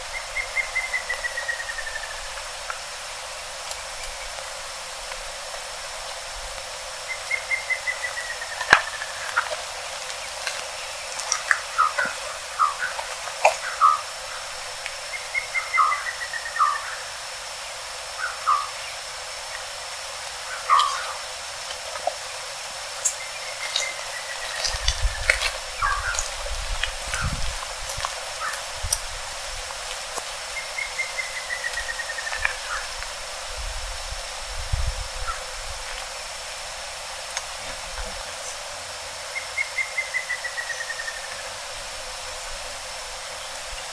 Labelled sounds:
Plain Antvireo (Dysithamnus mentalis)
- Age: adult
- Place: Baía Formosa, State of Rio Grande do Norte, Brazil
- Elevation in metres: 40
- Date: 2022-08-06 08:00